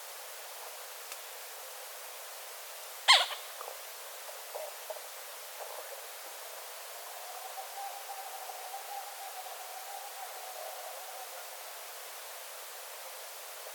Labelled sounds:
Tropical Screech Owl (Megascops choliba)
- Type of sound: alarm call, song
- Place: José de la Quintana, Santa María, Córdoba, Argentina
- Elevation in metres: 500
- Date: 2023-07-29 21:00